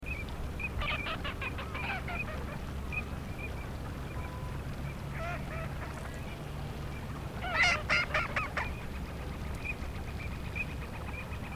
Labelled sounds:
Green-winged Teal (Anas carolinensis)
- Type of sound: call
- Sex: female
- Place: Bivalve, NJ, United States
- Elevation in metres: 0
- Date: 2010-03-21
- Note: male calls in background